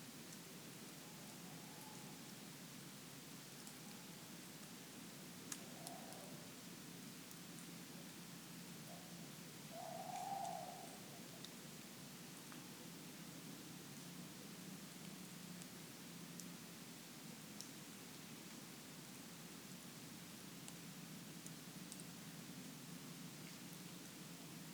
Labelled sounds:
Tawny Owl (Strix aluco)
- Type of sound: song